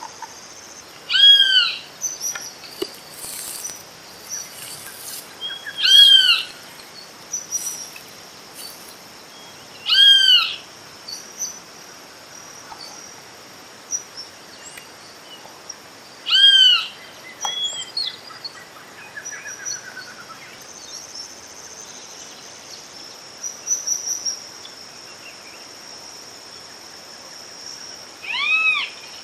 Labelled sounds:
Great Kiskadee (Pitangus sulphuratus)
- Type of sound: call
- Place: Firminópolis, Goiás, Brazil
- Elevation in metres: 600
- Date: 2022-03-18 7:03